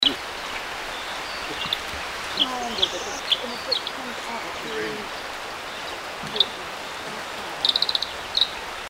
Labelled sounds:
Long-tailed Silky-flycatcher (Ptiliogonys caudatus)
- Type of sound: song
- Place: Sevegre Lodge, San Gerardo de Dota, Costa Rica
- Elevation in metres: 1200
- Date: 2012-07-01